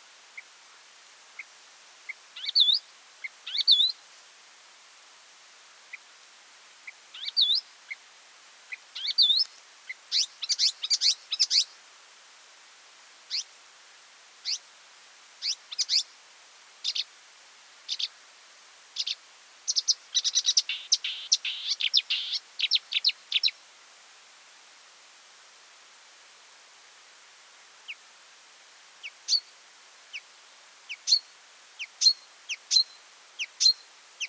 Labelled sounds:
Marsh Warbler (Acrocephalus palustris)
- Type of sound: song